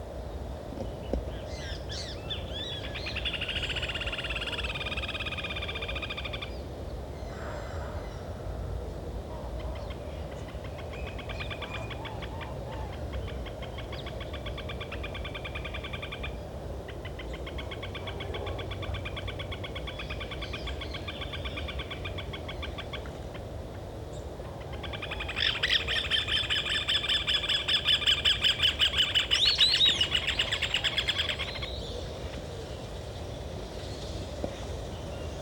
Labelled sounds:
Rufous Hornero (Furnarius rufus)
- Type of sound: song
- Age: adult
- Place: Zoológico Municipal de Guarulhos, Guarulhos, São Paulo, Brazil
- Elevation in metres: 750
- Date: 2020-06-24 07:11